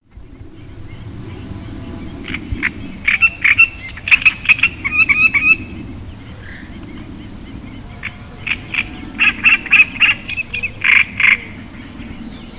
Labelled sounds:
Great Reed Warbler (Acrocephalus arundinaceus)
- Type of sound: song
- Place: S´Albufera, Mallorca, Spain
- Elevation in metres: 0
- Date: 2017-06-20 09:30